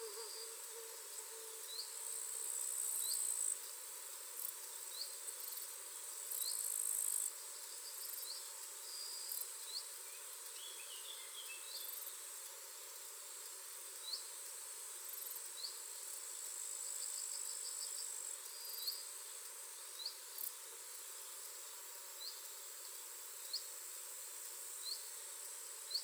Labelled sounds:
Common Chiffchaff (Phylloscopus collybita)
- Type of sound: call, song
- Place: Bobingen / Schwettinger -in Bayern, Germany
- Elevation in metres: 516
- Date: 2018-07-19